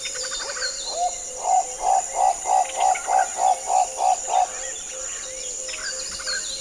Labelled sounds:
Guinea Turaco (Tauraco persa)
- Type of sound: call
- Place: Kakum National Park, Ghana
- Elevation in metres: 170
- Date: 2018-02-04 09:00